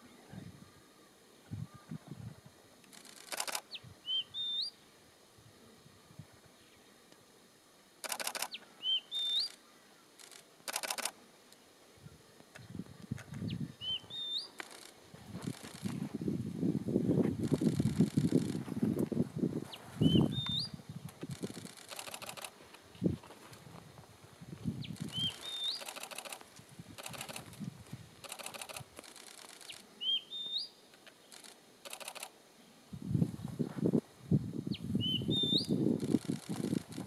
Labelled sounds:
Southern Scrub Robin (Drymodes brunneopygia)
- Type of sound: song